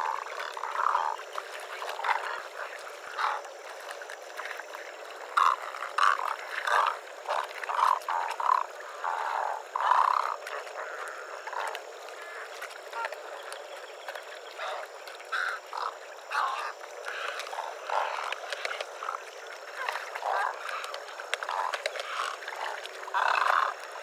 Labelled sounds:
Great Egret (Ardea alba)
- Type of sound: call